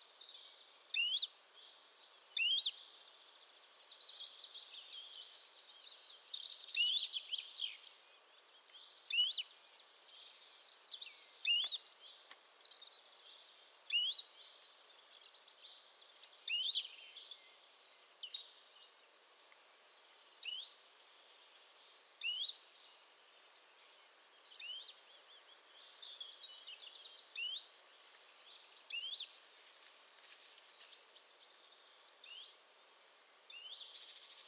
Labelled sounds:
Western Bonelli's Warbler (Phylloscopus bonelli)
- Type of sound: call